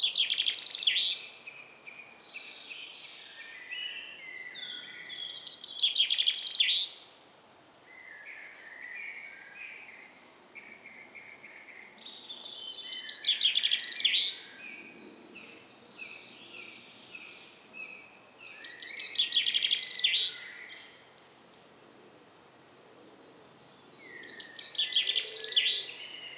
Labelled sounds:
Common Chaffinch (Fringilla coelebs)
- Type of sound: song